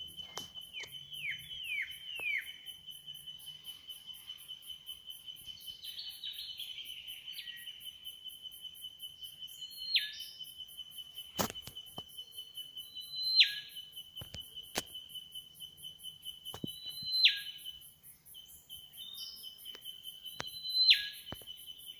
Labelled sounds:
Rufous Whistler (Pachycephala rufiventris)
- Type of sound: song